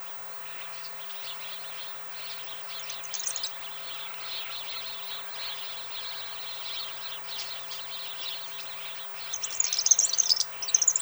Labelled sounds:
Common Grasshopper Warbler (Locustella naevia)
- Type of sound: song